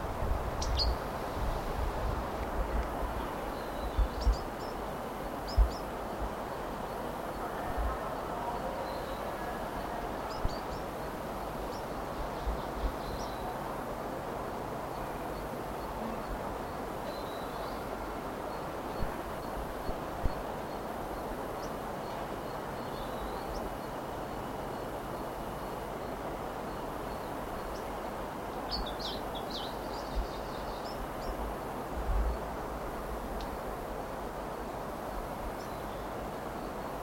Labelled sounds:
Claudia's Leaf Warbler (Phylloscopus claudiae)
- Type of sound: song